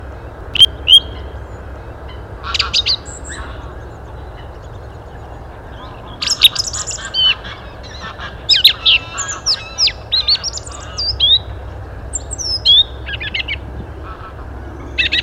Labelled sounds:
Song Thrush (Turdus philomelos)
- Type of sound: song
- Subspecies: philomelos
- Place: Lexmond, Vijfheerenlanden, Utrecht, Netherlands
- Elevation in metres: 0
- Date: 2021-02-27 08:50
- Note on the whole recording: Same bird as XC624811